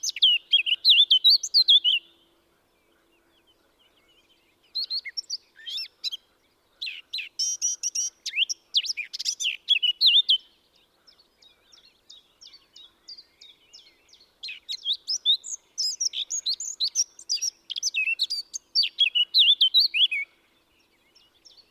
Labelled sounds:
Eurasian Blackcap (Sylvia atricapilla)
- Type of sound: song